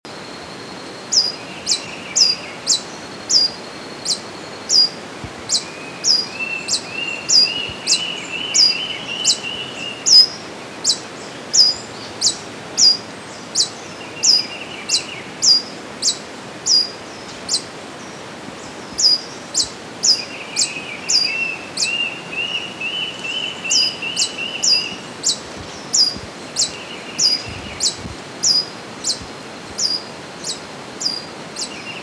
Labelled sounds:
Scale-throated Hermit (Phaethornis eurynome)
- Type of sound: song
- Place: Parque Estadual Mata dos Godoy, Londrina, Parana, Brazil
- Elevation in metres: 520
- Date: 2008-07-14 11:10